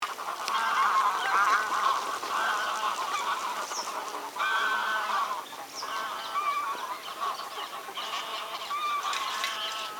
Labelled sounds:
Greylag Goose (Anser anser)
- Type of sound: call
- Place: Keoladeo National Park (near Shreenagar Rural), Bharatpur, Rajasthan, India
- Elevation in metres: 180
- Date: 2014-01-09 01:30